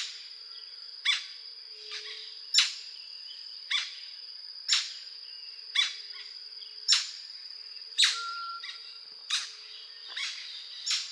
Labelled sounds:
Black-headed Saltator (Saltator atriceps)
- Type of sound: call